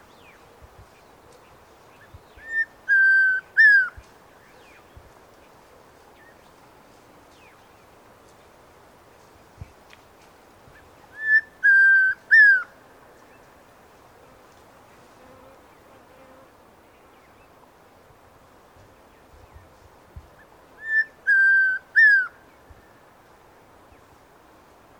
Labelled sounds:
Chestnut-crowned Antpitta (Grallaria ruficapilla)
- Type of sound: song